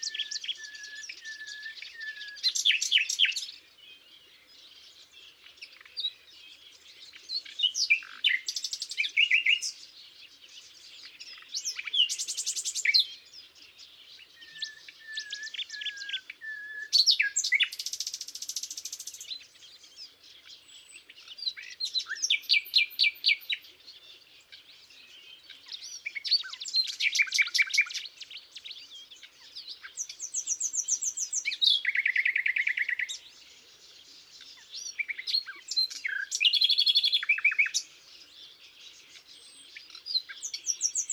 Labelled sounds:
Common Nightingale (Luscinia megarhynchos)
- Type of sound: song